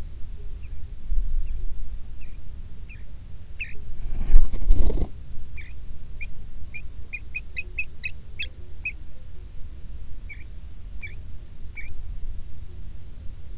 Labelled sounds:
Eurasian Dotterel (Charadrius morinellus)
- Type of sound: call, flight call
- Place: Ripollès (near Valcebollère), Pyrénées-Orientales, Occitanie, France
- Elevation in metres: 2500
- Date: 2021-08-30 08:30
- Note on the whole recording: A migrating bird landing next to the recorder (SM4). Then a flock in flight